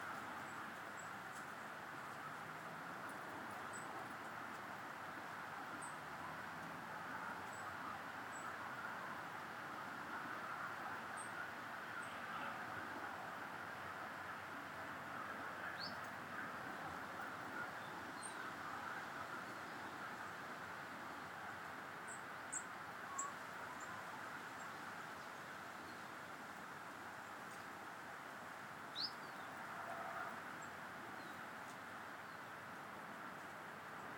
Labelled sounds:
Eurasian Nuthatch (Sitta europaea)
- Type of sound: call
- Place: Bobingen / Schwettinger -in Bayern, Germany
- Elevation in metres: 516
- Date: 2019-09-30